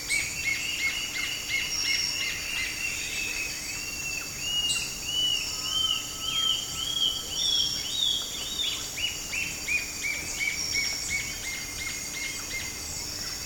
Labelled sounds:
White-flanked Antwren (Myrmotherula axillaris)